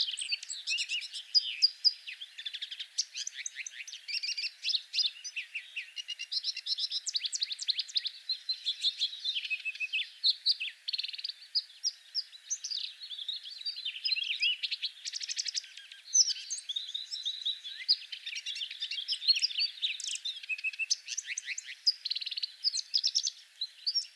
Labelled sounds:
Lawrence's Goldfinch (Spinus lawrencei)
- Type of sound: song